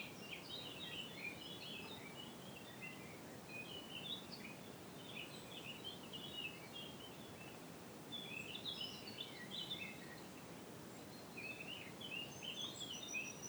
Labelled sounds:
Eurasian Blackcap (Sylvia atricapilla)
- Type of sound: song